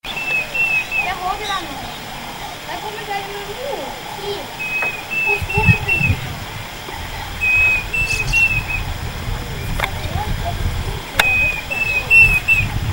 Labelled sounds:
Diederik Cuckoo (Chrysococcyx caprius)
- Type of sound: Song
- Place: Ndutu, Tanzania
- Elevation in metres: 1000
- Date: 2000-04-15 08:00
- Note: Canon videotape